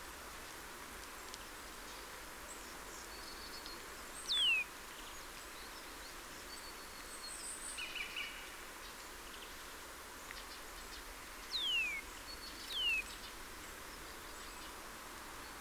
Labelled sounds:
Eurasian Nuthatch (Sitta europaea)
- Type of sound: song